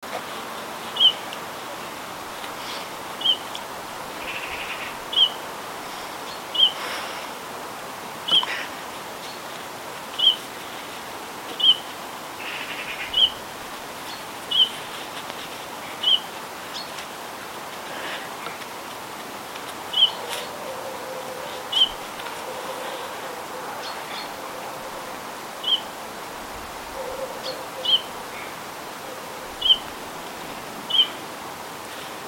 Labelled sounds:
Eurasian Bullfinch (Pyrrhula pyrrhula)
- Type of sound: call, contact calls
- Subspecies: pileata
- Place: Effingham Forest, Surrey, United Kingdom
- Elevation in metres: 180
- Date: 2009-01-18 15:00